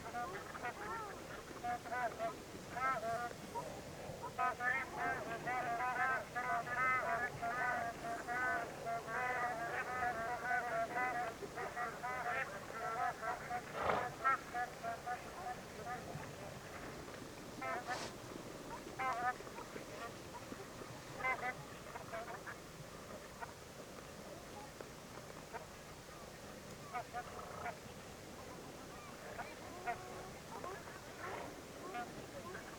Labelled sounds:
Bar-headed Goose (Anser indicus)
- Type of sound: call
- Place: Ögiy, Ulziit, Arkhangai, Mongolia
- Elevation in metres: 1300
- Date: 2022-09-08 19:00